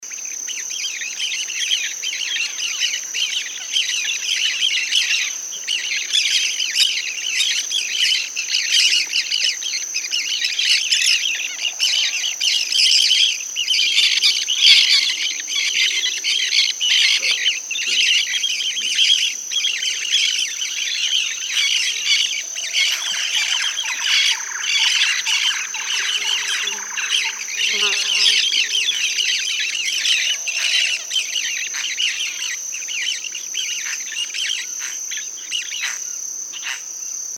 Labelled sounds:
Blaze-winged Parakeet (Pyrrhura devillei)
- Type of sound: call
- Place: Aquidauana, MS. Fazenda Aguapé, Brazil
- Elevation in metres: 128
- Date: 2004-07-16 07:08
- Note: Same place. Small flock in a tree